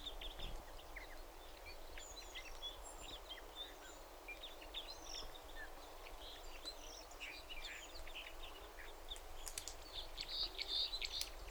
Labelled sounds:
Red Crossbill (Loxia curvirostra)